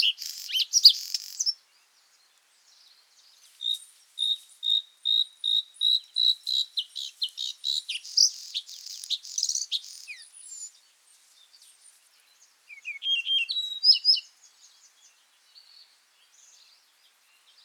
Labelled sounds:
Bluethroat (Luscinia svecica)
- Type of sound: song